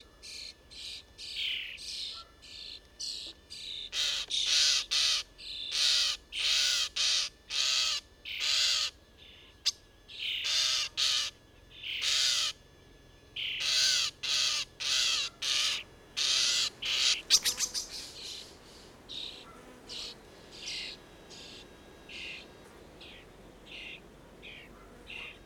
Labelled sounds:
Common Starling (Sturnus vulgaris)
- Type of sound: alarm call, begging call, hatchling or nestling
- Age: adult, nestling
- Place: near Longwitton, Northumberland, England, United Kingdom
- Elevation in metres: 200
- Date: 2002-05-19 10:00
- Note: alarm of adult by nest with young (wind in trees)